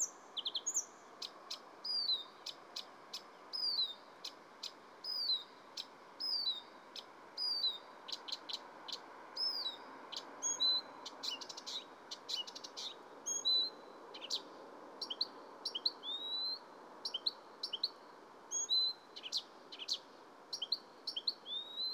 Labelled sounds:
Blyth's Reed Warbler (Acrocephalus dumetorum)
- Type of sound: song